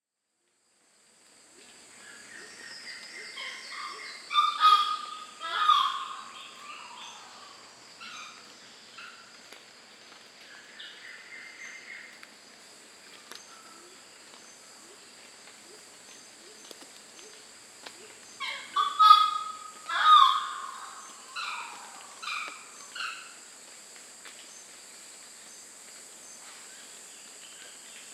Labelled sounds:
Orange-footed Scrubfowl (Megapodius reinwardt)
- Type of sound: song
- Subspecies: castanonotus
- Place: Cow Bay, Douglas Shire, Queensland, Australia
- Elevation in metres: 50
- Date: 2017-01-18 08:30